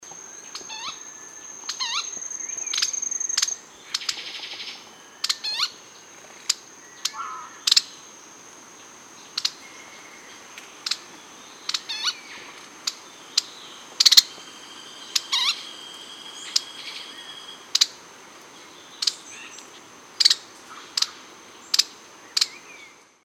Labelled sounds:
Ruddy Spinetail (Synallaxis rutilans)
- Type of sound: call, song
- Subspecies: rutilans
- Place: Serra dos Carajás. Road to Salobo, Brazil
- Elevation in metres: 660
- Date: 2002-01-30 08:29